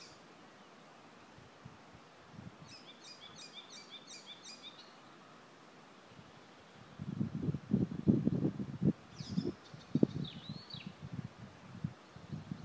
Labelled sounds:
Blyth's Reed Warbler (Acrocephalus dumetorum)
- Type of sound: song
- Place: Värska, Setomaa vald, Võru maakond, Estonia
- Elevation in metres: 30
- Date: 2018-05-27 14:00